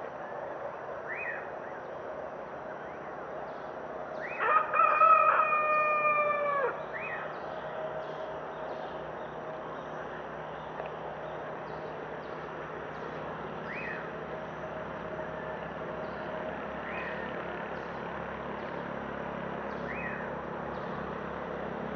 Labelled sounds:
Pauraque (Nyctidromus albicollis)
- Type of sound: song